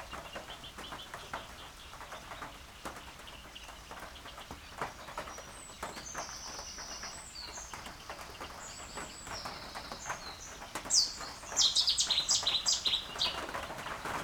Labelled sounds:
Cetti's Warbler (Cettia cetti)
- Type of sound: song